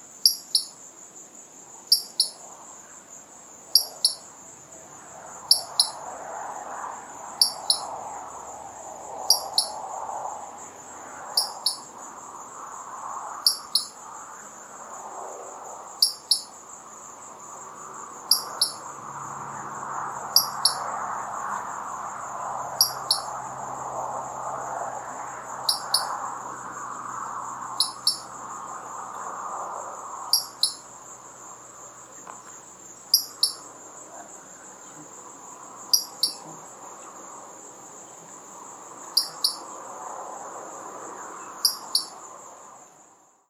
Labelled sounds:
Green Malkoha (Ceuthmochares australis)